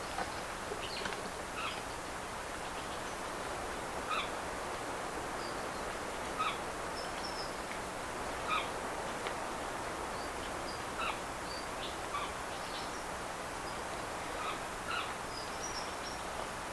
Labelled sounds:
Fuertes's Parrot (Hapalopsittaca fuertesi)
- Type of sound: call
- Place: Finca La Judea, Vereda Pedregales Alto, Génova, Quindio, Colombia
- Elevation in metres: 3300
- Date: 2009-04-11 11:30